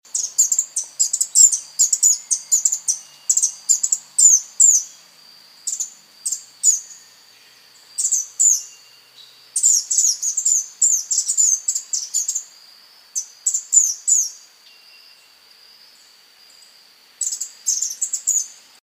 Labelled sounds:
Venezuelan Tyrannulet (Zimmerius petersi)
- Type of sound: call
- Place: Henri Pittier NP, Aragua, Venezuela
- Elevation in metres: 1100
- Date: 2009-03-04